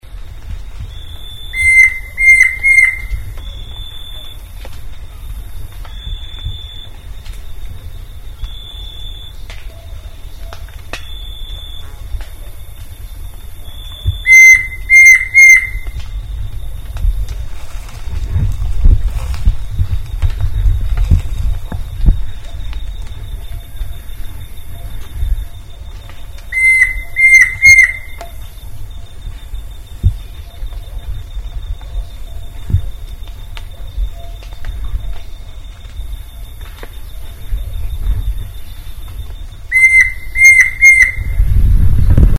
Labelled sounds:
White-bellied Antpitta (Grallaria hypoleuca)
- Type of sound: song
- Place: San Bernardo (Cundinamarca), Colombia
- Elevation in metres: 2500
- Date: 2008-08-03 07:09